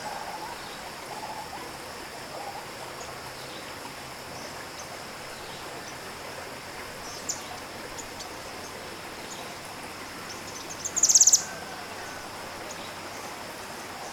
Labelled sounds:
Pygmy White-eye (Heleia squamifrons)